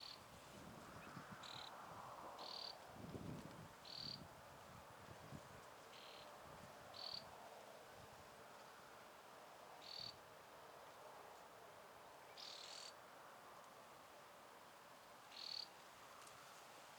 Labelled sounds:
Graceful Prinia (Prinia gracilis)
- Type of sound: call
- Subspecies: irakensis
- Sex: female, male
- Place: Khafji, Al-Khafji, Eastern Province, Saudi Arabia
- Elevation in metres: 0
- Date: 2021-10-22 07:30
- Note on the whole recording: A pair of Delicate Prinia (P. lepida irakensis) giving a contact call at the Khafji wastewater treatment plant. This represents the first documented observation of this taxon in Saudi Arabia, meaning that both P. gracilis and P. lepida occur in the country